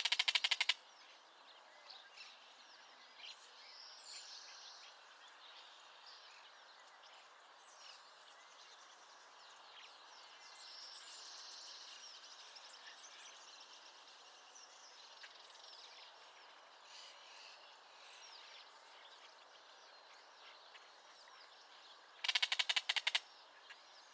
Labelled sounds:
Crested Caracara (Caracara plancus)
- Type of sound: call